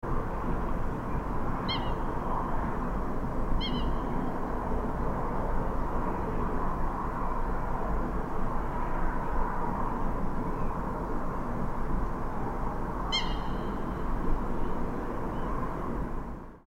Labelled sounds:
Eurasian Coot (Fulica atra)
- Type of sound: nocturnal flight call
- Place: Pihlajamäki, Helsinki, Uusimaa, Finland
- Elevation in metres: 40
- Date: 2024-03-31 02:33